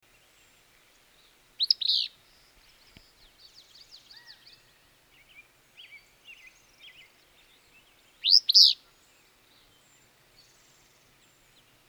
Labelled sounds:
Willow Flycatcher (Empidonax traillii)
- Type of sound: song
- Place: Victoria powerlines, Saanich, British Columbia, Canada
- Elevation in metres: 70
- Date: 2019-05-26 07:00